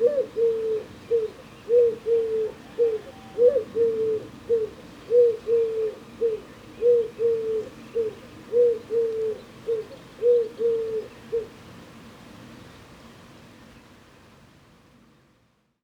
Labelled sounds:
Eurasian Collared Dove (Streptopelia decaocto)
- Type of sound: song